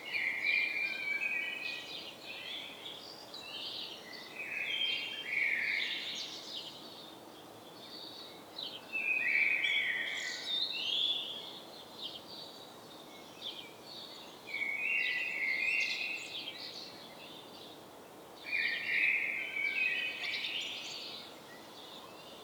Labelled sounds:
Common Blackbird (Turdus merula)
- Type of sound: song